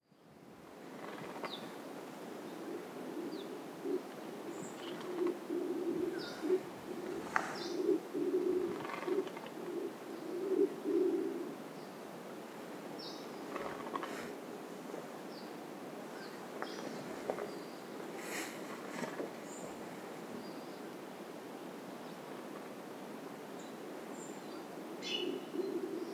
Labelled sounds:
Bolle's Pigeon (Columba bollii)
- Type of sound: song
- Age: adult
- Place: Tenerife (near Los Silos), Santa Cruz de Tenerife, Canarias, Spain
- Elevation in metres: 1000
- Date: 2019-11-05 09:30
- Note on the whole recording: bird not seen but when comparing the sounds on XC I think bolles laurel pigeon, can someone confirm this please the bird in the background is fringilla coelebs canariensis